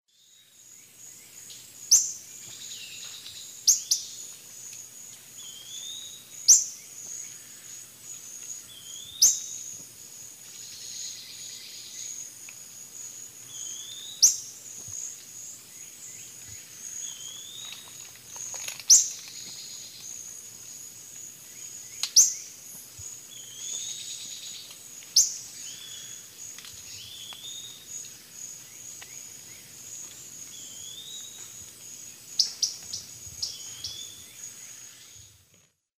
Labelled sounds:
Whiskered Myiobius (Myiobius barbatus)
- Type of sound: call, flight call, calls, flight calls
- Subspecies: barbatus
- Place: Loreto: 'Yavari Camp 3', ca. 30 km ESE of mouth of Río Yavari Mirim, Peru
- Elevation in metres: 90